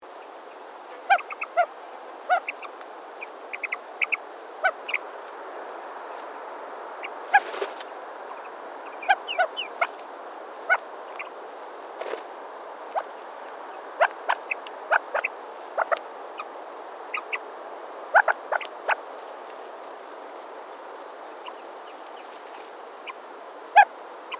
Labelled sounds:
White-tailed Ptarmigan (Lagopus leucura)
- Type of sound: call
- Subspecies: altipetens
- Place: Challenger Point, Saguache Co., Colorado, United States
- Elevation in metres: 4000
- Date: 2008-08-14 09:30
- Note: calls from a female bird with four half-grown young; low pitched calls are from the female, high-pitched piping calls from the young